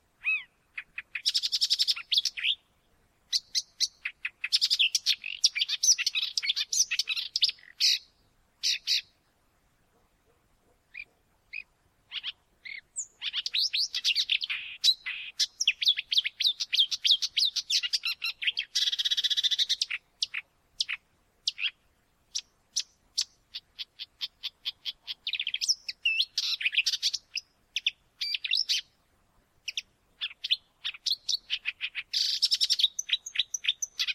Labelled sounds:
Marsh Warbler (Acrocephalus palustris)
- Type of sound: song